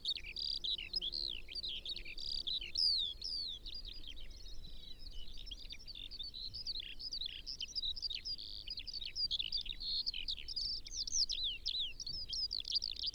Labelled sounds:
Eurasian Skylark (Alauda arvensis)